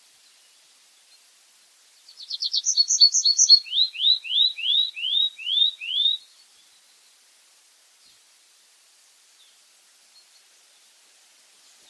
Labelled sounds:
Tree Pipit (Anthus trivialis)
- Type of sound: song